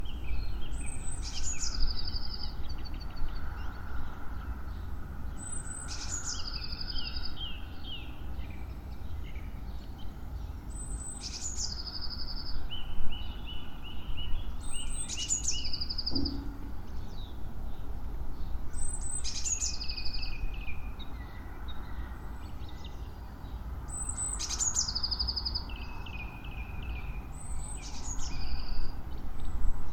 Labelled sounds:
Eurasian Blue Tit (Cyanistes caeruleus)
- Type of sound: song
- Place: Region Hannover (near Uetze), Niedersachsen, Germany
- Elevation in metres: 60
- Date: 2021-04-09 07:15
- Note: Olympus LS-P2, recording not modified. Habitat: House gardens